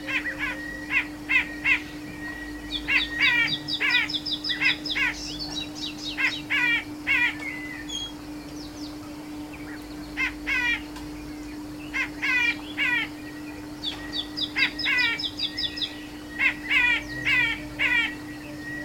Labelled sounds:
Yellow-bellied Greenbul (Chlorocichla flaviventris)
- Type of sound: call